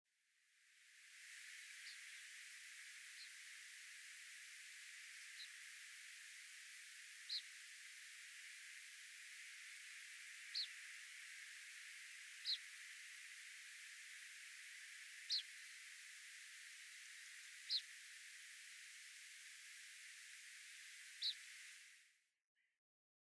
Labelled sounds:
Richard's Pipit (Anthus richardi)
- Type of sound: flight call
- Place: Den Haag, Den Haag, Zuid-Holland, Netherlands
- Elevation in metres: 30
- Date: 2016-12-04 09:41
- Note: Noise reduction and high pass filter (2kHz) applied